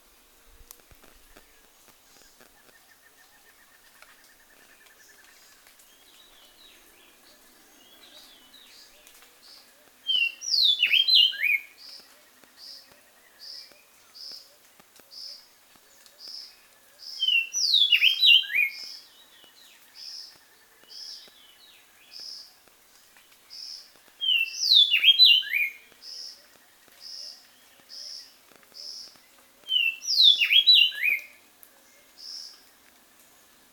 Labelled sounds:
Spot-breasted Wren (Pheugopedius maculipectus)
- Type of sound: song